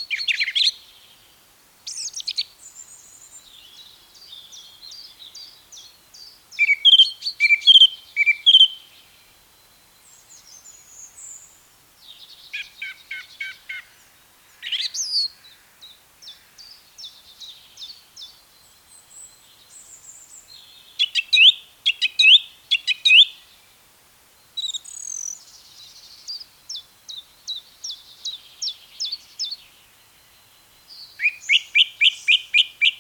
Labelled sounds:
Song Thrush (Turdus philomelos)
- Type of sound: song